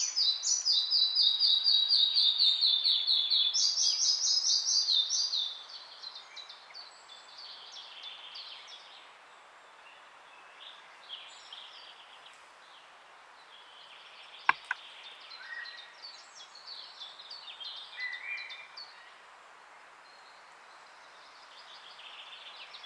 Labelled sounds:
Red-breasted Flycatcher (Ficedula parva)